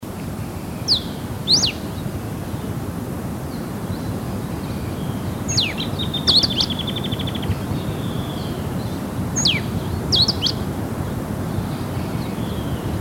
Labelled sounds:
Apurimac Brushfinch (Atlapetes forbesi)
- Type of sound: song
- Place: Peru Apurímac: Nevada Ampay, Peru
- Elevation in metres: 3500
- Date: 1987-03-18